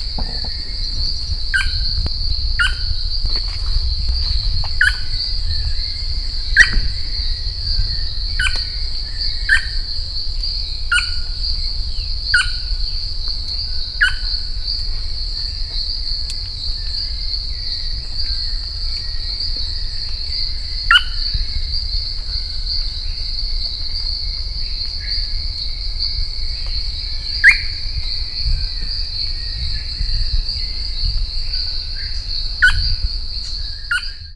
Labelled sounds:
Slaty Bristlefront (Merulaxis ater)
- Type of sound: call